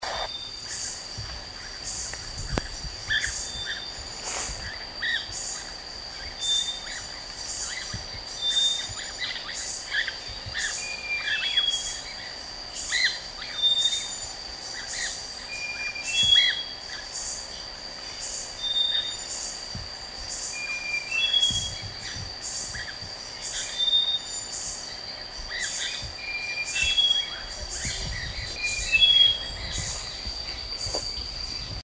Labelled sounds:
Santa Marta Parakeet (Pyrrhura viridicata)
- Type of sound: call
- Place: above RNA El Dorado, Sierra de Santa Marta, Magdalena, Colombia
- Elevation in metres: 2600
- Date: 2013-09-11 09:30